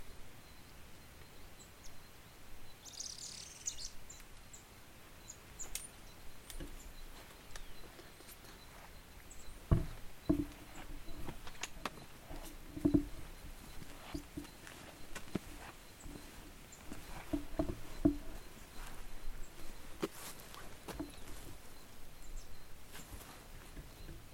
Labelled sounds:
Agile Tit-Tyrant (Uromyias agilis)
- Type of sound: call, song
- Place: Reserva Guaquira, Vereda Pueblo Nuevo, Ubaque, Cundinamarca, Colombia
- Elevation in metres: 2700
- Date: 2017-03-19 17:00
- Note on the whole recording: One individual was heard near a chusquea sp stand at forest edge. Other two individuals were also spotted. Recording distance was aprox 6 meters